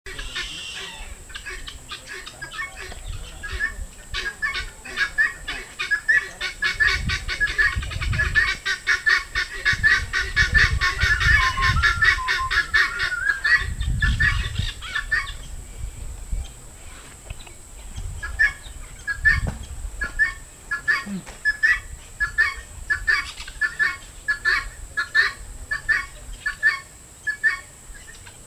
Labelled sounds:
Helmeted Guineafowl (Numida meleagris)
- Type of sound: song
- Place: Coloso, Sucre, Montes de Maria, Colombia
- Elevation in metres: 300
- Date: 2011-08-08 08:00